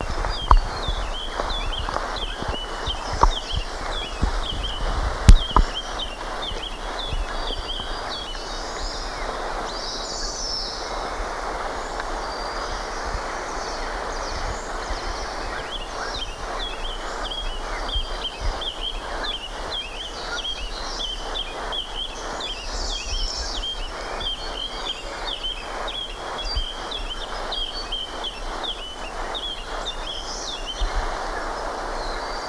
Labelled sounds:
Flores Jungle Flycatcher (Cyornis oscillans)
- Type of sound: song
- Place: Flores, Ruteng, Indonesia
- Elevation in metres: 1350
- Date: 1997-08-12